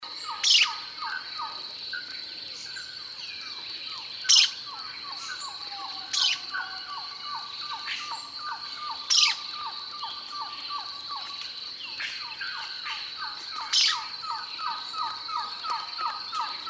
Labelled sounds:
Black-capped Foliage-gleaner (Philydor atricapillus)
- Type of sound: call
- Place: Itanhaem. Chacaras Bopiranga, Brazil
- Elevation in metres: 20
- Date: 2001-10-03 06:18
- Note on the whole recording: Restinga forest